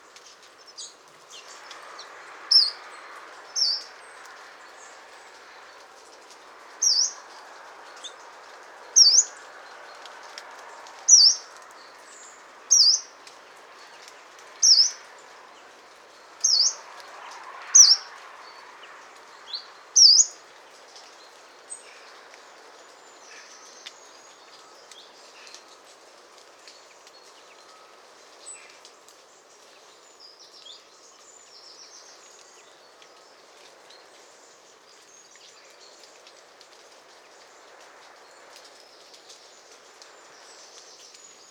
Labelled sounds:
Yellow-browed Warbler (Phylloscopus inornatus)
- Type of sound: call
- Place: Audinghen, Pas-de-Calais, Hauts-de-France, France
- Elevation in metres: 60
- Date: 2020-10-03 07:30